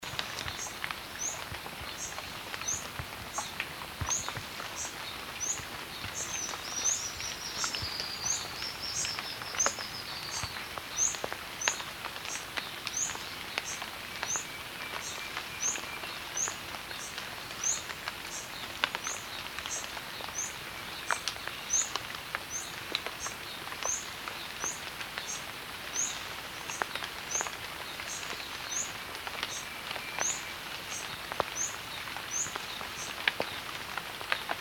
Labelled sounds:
White-browed Hemispingus (Kleinothraupis auricularis)
- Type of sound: song
- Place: Zamora-Chinchipe: camp on Ventanilla-Christopher Parson trail, Reserva Tapichalaca, Ecuador
- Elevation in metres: 2650
- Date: 2005-09-09 06:10
- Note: Chusquea bamboo in upper montane forest